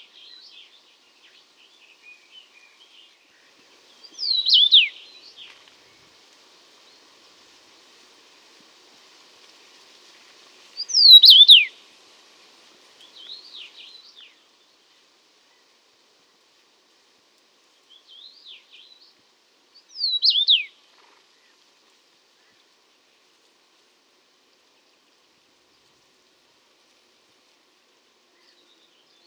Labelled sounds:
Common Rosefinch (Carpodacus erythrinus)
- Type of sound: song